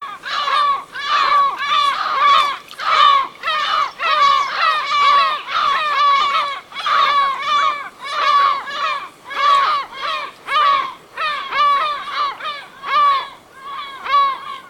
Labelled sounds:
Lesser Black-backed Gull (Larus fuscus)
- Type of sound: call
- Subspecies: fuscus
- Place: Pitkäjärvi, Jyväskylä, Central Finland, Finland
- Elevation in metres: 80
- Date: 2012-06-12 07:00